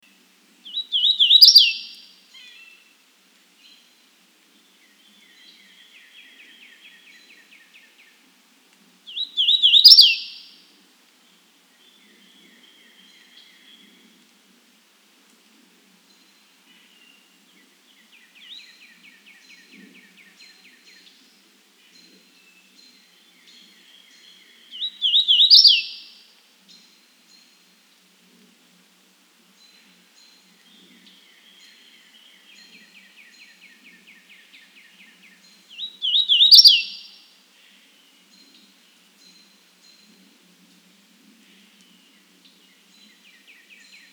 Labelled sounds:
Hooded Warbler (Setophaga citrina)
- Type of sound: song
- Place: Ganges Township (near Fennville), Allegan County, Michigan, United States
- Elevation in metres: 200
- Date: 2018-07-14 08:57